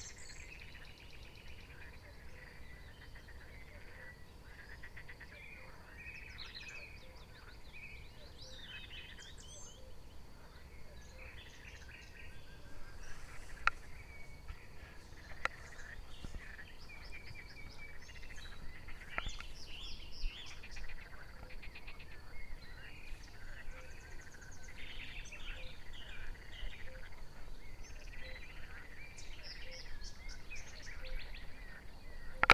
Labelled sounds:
Common Nightingale (Luscinia megarhynchos)
- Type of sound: song